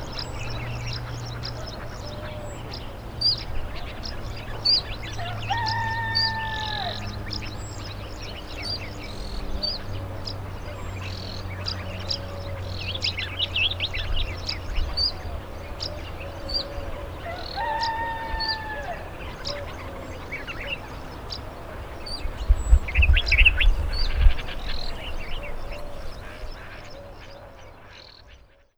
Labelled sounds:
Common Chiffchaff (Phylloscopus collybita)
- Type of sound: call